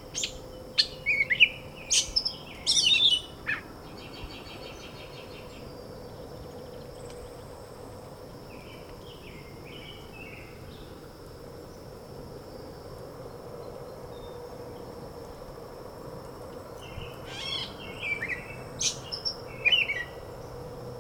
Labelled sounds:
Grey Catbird (Dumetella carolinensis)
- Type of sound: song